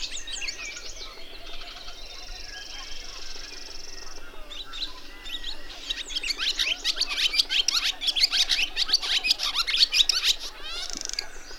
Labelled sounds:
Barn Swallow (Hirundo rustica)
- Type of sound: song